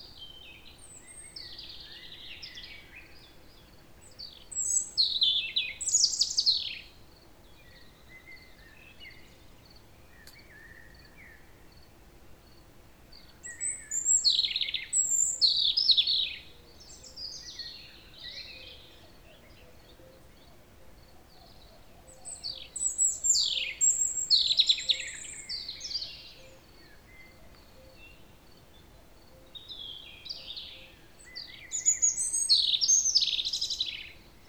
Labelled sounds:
European Robin (Erithacus rubecula)
- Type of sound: song